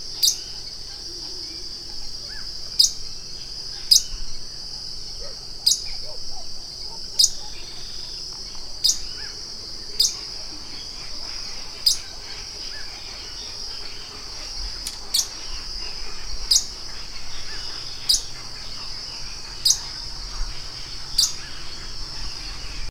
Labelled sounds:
Yellow-lored Tody-Flycatcher (Todirostrum poliocephalum)
- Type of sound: call